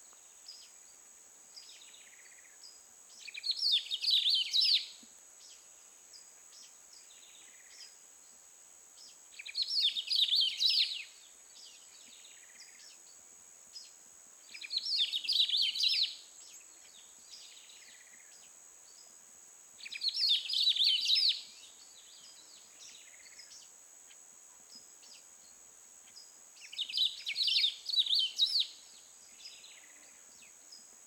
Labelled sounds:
Black-throated Saltator (Saltatricula atricollis)
- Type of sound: song